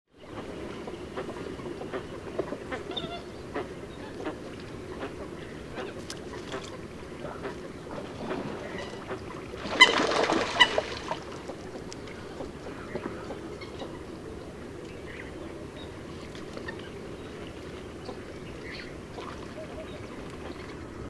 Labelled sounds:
Northern Shoveler (Spatula clypeata)
- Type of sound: call
- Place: Keoladeo National Park, Bharatpur, Rajasthan, India
- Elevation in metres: 170
- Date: 2019-02-19 11:00